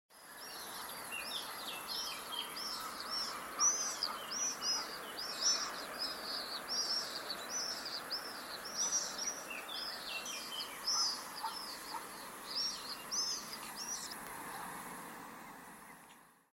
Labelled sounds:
Pallid Swift (Apus pallidus)
- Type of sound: flight call
- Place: Estuário do Âncora, Caminha, Viana do Castelo, Portugal
- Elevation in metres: 0
- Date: 2022-07-24 19:01